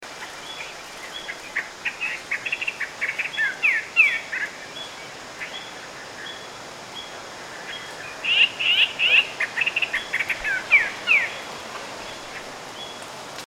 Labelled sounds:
Grey-olive Greenbul (Phyllastrephus cerviniventris)
- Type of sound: song
- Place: Nkwadzi Hills Forest, Nkhata Bay, Northern Region, Malawi
- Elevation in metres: 550
- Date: 2023-10-04